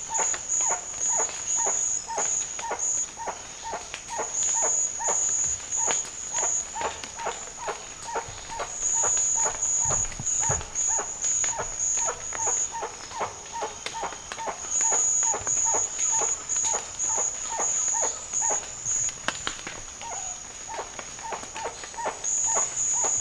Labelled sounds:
Spix's Guan (Penelope jacquacu)
- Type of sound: call